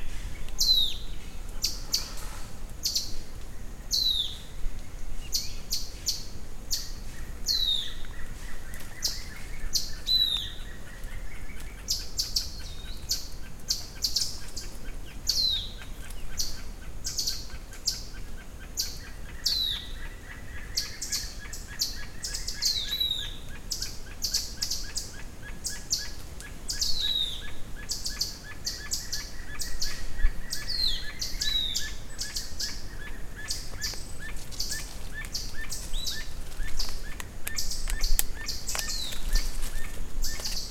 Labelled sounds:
Spot-winged Antbird (Myrmelastes leucostigma)
- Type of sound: call